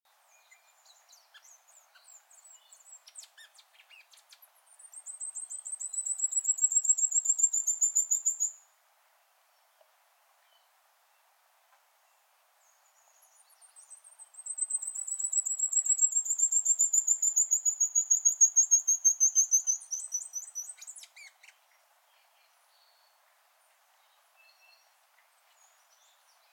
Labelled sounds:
Indigo Flowerpiercer (Diglossa indigotica)
- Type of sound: song
- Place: Mashpi Road, Pichincha, Ecuador
- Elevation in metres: 1400
- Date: 2017-09-24 13:00